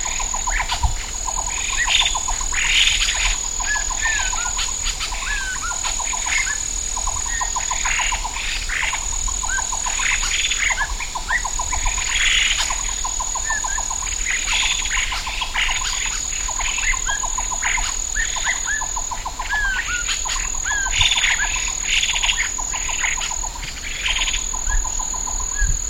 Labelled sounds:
Greater Necklaced Laughingthrush (Pterorhinus pectoralis)
- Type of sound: call